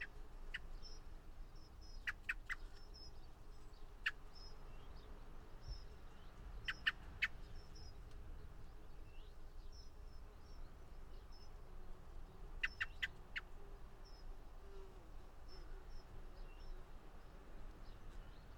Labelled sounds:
Common Blackbird (Turdus merula)
- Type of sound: call